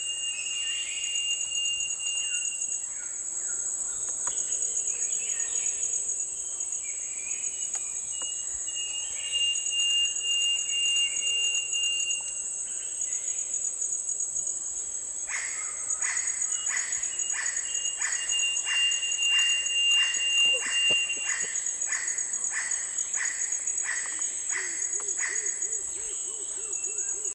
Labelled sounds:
Blue Jewel-babbler (Ptilorrhoa caerulescens)
- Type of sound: song